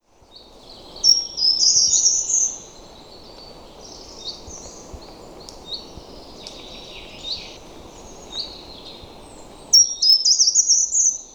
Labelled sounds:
Short-toed Treecreeper (Certhia brachydactyla)
- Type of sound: call, song
- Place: Bocchigliero, Province of Cosenza, Calabria, Italy
- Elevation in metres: 1300
- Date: 2023-05-28 16:07